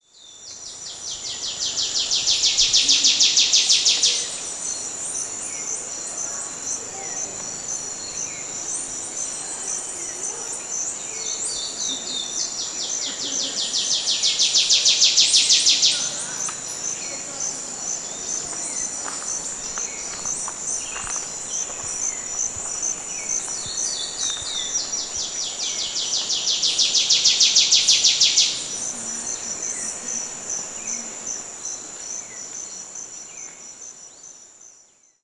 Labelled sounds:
Buff-rumped Warbler (Myiothlypis fulvicauda)
- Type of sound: song
- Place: Reserva Natural Cañon del Río Claro “ El Refugio”, Antioquia, Colombia
- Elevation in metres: 350
- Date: 2012-09-09 06:42